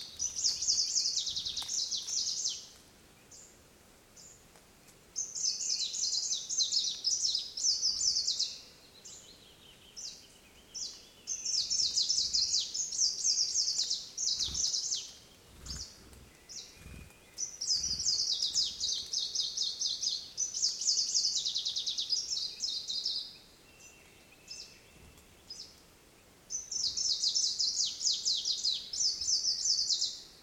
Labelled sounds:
Greenish Warbler (Phylloscopus trochiloides)
- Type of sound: song